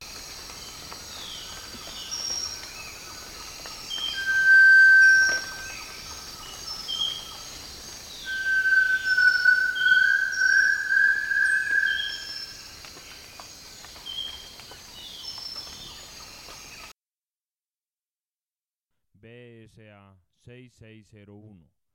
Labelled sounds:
Variegated Tinamou (Crypturellus variegatus)
- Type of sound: song
- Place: PNN Chiribiquete, Solano, Caquetá, Colombia
- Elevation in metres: 350
- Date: 2001-02-01